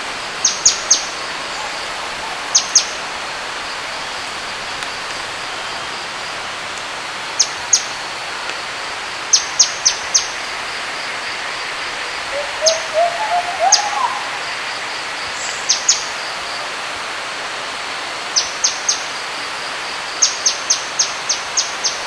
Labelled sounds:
Purple-naped Sunbird (Kurochkinegramma hypogrammicum)
- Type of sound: call
- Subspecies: nuchale
- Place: Bukit Larut, Taiping, Perak, Malaysia
- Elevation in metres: 60
- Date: 2013-09-02 07:30